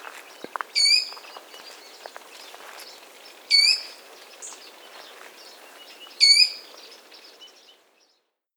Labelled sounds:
Santa Marta Antpitta (Grallaria bangsi)
- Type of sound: call
- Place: Cuchilla San Lorenzo, Sierra nevada de Santa Marta, Magdalena, Colombia
- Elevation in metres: 1400
- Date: 2018-12-03 07:00